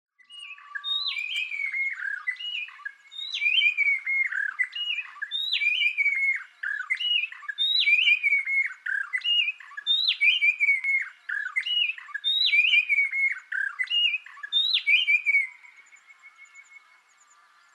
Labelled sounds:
Spotted Palm Thrush (Cichladusa guttata)
- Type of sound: song
- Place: Negele - Yabello road, Ethiopia
- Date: 2015-12-14 16:30